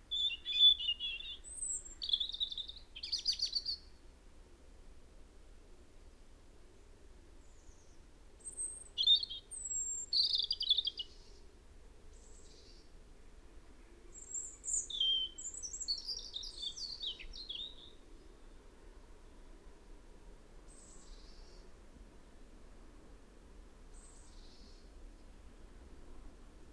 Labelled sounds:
European Robin (Erithacus rubecula)
- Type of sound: song